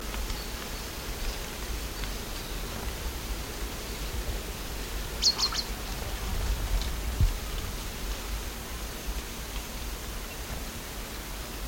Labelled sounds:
Sunda Bush Warbler (Horornis vulcanius)
- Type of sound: call
- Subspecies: everetti
- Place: Timor Barat, Gunung Mutis, Indonesia
- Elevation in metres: 1600
- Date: 1999-04-26
- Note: Previously published on AVoCet as AV4953. Certainty: 100%. ID determined by: not specifically indicated; recordist normally sees birds recorded and indicates if any question. GPS: Google Earth. Habitat: thick scrubby habitat and sparse trees on rocks, plenty of moss and epiphytes. alarm note, 3 notes